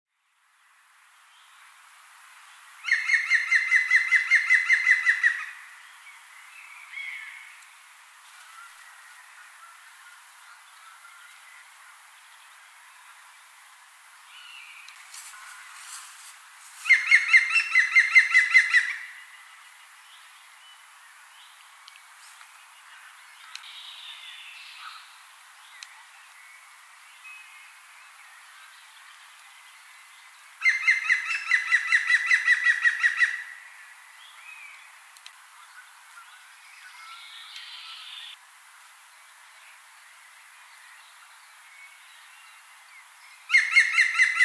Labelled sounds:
European Green Woodpecker (Picus viridis)
- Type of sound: call, song
- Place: Laarne, East Flanders, Flemish Region, Belgium
- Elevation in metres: 4
- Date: 2013-05-03 18:00
- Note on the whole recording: Locatie: Kalkense Meersen Molenmeers